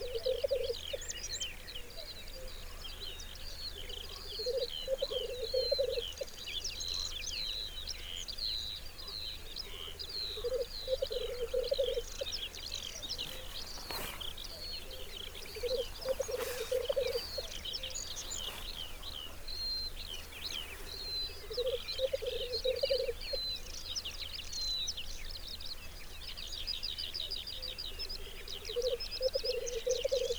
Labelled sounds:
Black Grouse (Lyrurus tetrix)
- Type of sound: song